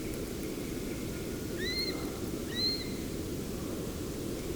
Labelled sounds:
Little Grebe (Tachybaptus ruficollis)
- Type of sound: nocturnal flight call
- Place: Chaon, Loir-et-Cher, Centre-Val de Loire, France
- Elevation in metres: 140
- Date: 2021-04-25 01:30